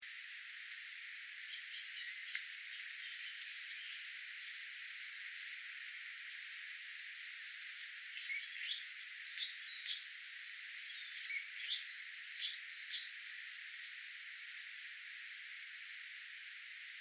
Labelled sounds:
Anna's Hummingbird (Calypte anna)
- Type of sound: song
- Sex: male
- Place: Salem, Polk, Oregon, United States
- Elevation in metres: 50
- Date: 2013-12-12 09:48
- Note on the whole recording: The same hummingbird male as on XC156822 successfully survived several sub-freezing cold nights and started his display song again after timeout he took for the cold weather. The only difference - previously he used high dead branch of Sequoia while currently he moved to the bush much closer to my heated feeder. High pass filter was used to remove street noise below 1.8kHz